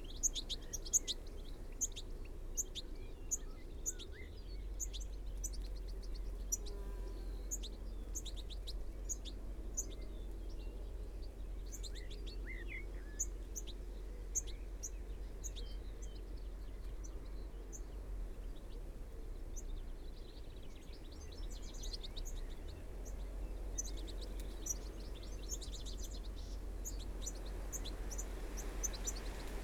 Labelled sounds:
European Goldfinch (Carduelis carduelis)